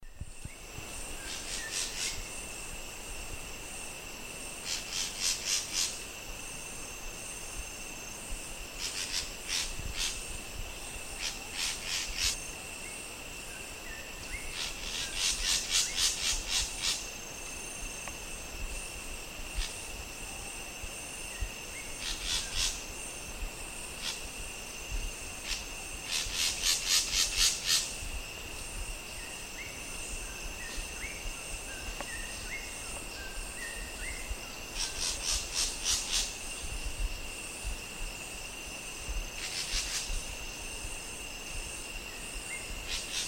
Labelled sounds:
Red-throated Ant Tanager (Habia fuscicauda)
- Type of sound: call, song
- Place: Parque Nacional Saslaya, Nicaragua
- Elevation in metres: 420
- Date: 2015-04-24 14:30